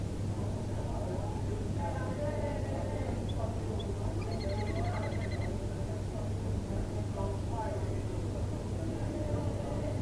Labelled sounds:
Little Grebe (Tachybaptus ruficollis)
- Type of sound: call
- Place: Roosendaal, Roosendaal, Noord-Brabant, Netherlands
- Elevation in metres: 10
- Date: 2021-07-18 00:01